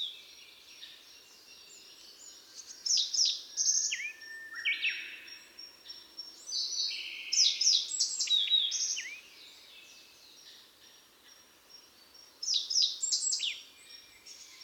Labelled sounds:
Yellow Bunting (Emberiza sulphurata)
- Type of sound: song